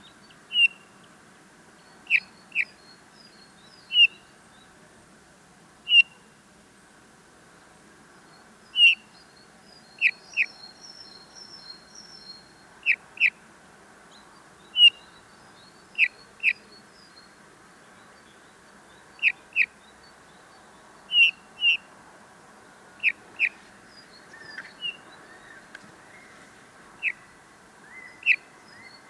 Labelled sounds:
Eurasian Bullfinch (Pyrrhula pyrrhula)
- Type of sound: song